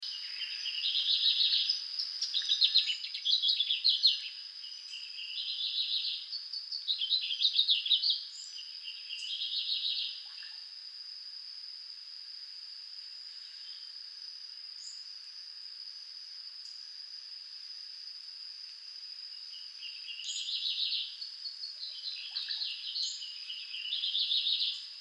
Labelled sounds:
Two-banded Warbler (Myiothlypis bivittata)
- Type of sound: duet, song
- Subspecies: bivittata
- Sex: female, male
- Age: adult
- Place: Refugio Volcanes, Samaipata, Florida, Santa Cruz Department, Bolivia
- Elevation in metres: 1000
- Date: 2021-11-23 05:56
- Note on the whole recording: two birds 3-5 m up in viney understory of forest